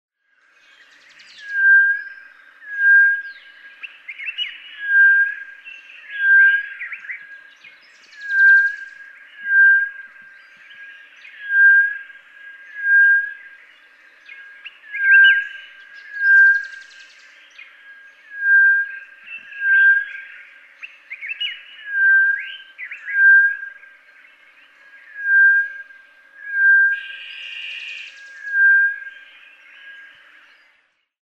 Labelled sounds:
Tropical Boubou (Laniarius major)
- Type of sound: song
- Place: Kasanka National Park, Northern Province, Zambia
- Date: 2016-09-22 06:30